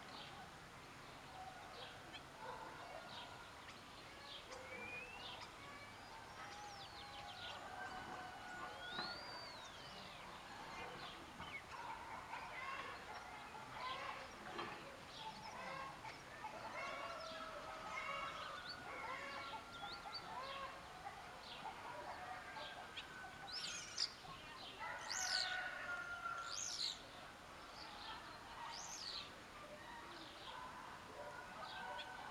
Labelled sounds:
Common Starling (Sturnus vulgaris)
- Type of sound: song